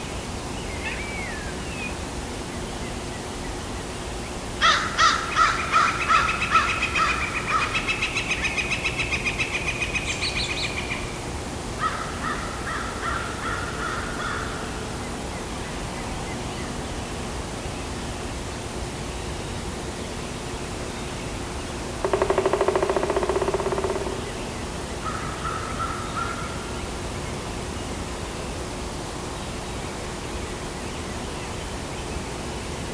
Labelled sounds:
Pileated Woodpecker (Dryocopus pileatus)